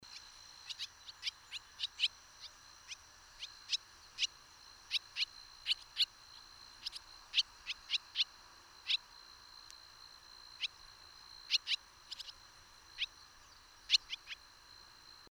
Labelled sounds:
Barn Swallow (Hirundo rustica)
- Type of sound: call
- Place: Spindletop Farm, United States
- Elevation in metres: 280
- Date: 2016-07-12 12:00
- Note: Flock of swallows flying around and perched on the ground